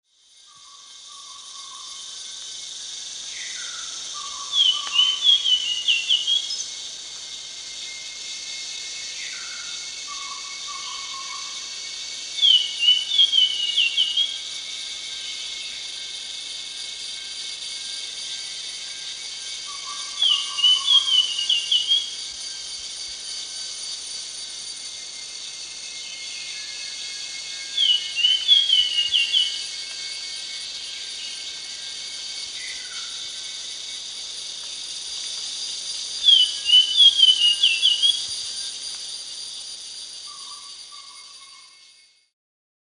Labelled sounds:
Pale Blue Flycatcher (Cyornis unicolor)
- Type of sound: song
- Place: Danum Valley, Sabah, Borneo, Malaysia
- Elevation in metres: 240